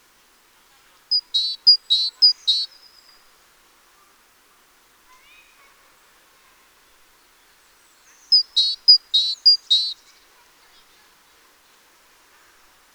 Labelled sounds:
Great Tit (Parus major)
- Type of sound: song